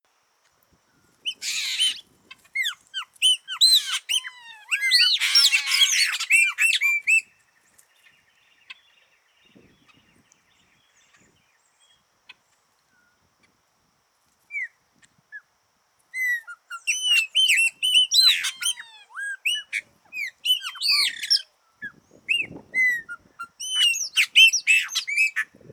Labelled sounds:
Chopi Blackbird (Gnorimopsar chopi)
- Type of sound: call, song
- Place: Brotas, Brotas, São Paulo, Brazil
- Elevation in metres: 650
- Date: 2019-04-19 16:30